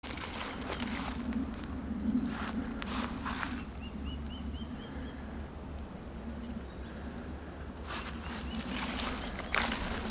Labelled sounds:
Square-tailed Drongo-Cuckoo (Surniculus lugubris)
- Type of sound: song
- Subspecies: barussarum
- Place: Krông Bông, Đắk Lắk, Vietnam
- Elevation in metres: 650
- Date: 2015-12-23 08:00